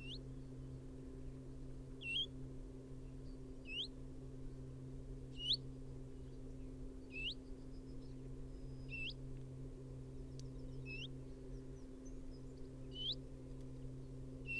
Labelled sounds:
Willow Warbler (Phylloscopus trochilus)
- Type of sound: call